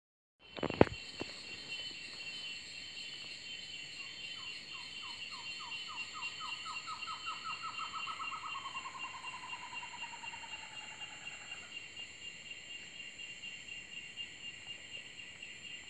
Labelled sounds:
White-tailed Trogon (Trogon chionurus)
- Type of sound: song
- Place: El Paujil ProAves reserve, Colombia
- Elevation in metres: 240
- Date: 2016-07-20 10:00